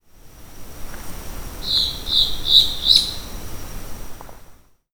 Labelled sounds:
Black-billed Scythebill (Campylorhamphus falcularius)
- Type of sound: song
- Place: PP Cruce Caballero, Misiones, Argentina
- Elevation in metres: 600
- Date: 2017-05-25 16:00
- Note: Un individuo en estrato bajo, borde de selva, tacuaral de Merostachys sp